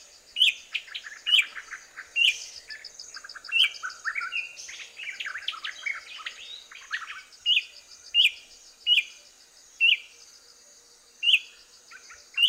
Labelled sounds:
Red-tailed Greenbul (Criniger calurus)
- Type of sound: call